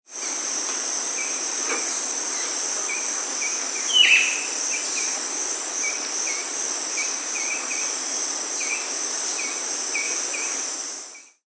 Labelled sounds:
Ocellated Woodcreeper (Xiphorhynchus ocellatus)
- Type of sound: call
- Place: Rio Yuracyacu E of Santa Cruz 2, Loreto, Peru
- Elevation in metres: 190
- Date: 2016-06-21 10:30